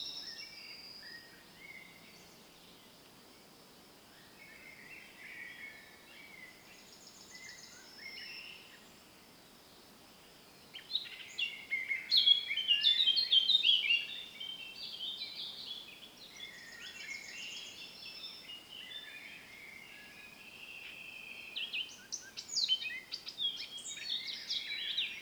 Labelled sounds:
Eurasian Blackcap (Sylvia atricapilla)